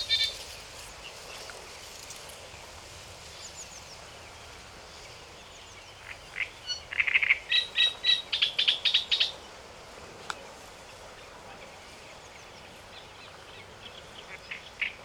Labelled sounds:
Great Reed Warbler (Acrocephalus arundinaceus)
- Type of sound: song